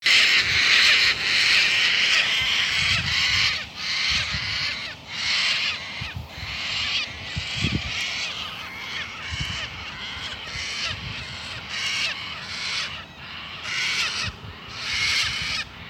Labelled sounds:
Sulphur-crested Cockatoo (Cacatua galerita)
- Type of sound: flight call
- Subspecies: fitzroyi
- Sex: female, male
- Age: adult
- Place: Hidden Valley, City of Darwin, Northern Territory, Australia
- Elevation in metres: 30
- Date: 2023-01-08 07:24
- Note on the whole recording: vocalisations from flock flying about area, circling back, splitting up and rejoining, etc